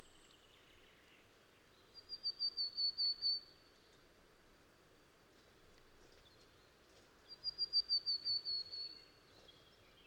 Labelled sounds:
Willow Tit (Poecile montanus)
- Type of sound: song
- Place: Garmisch-Partenkirchen, Oberbayern, Bayern, Germany
- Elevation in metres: 1000
- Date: 2021-06-13 11:00